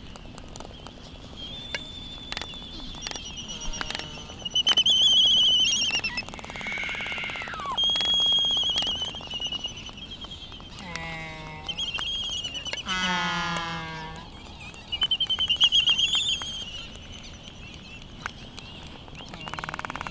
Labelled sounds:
Laysan Albatross (Phoebastria immutabilis)